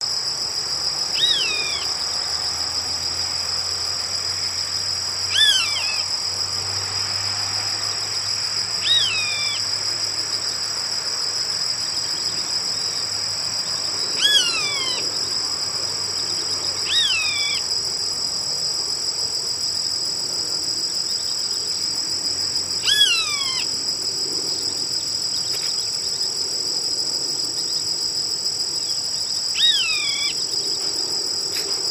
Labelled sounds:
Blackish Rail (Pardirallus nigricans)
- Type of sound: call
- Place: Coletivo Itajaí - Ponto 2981 (near Itajaí), Itajaí, Santa Catarina, Brazil
- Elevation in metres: 10
- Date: 2013-01-19 17:00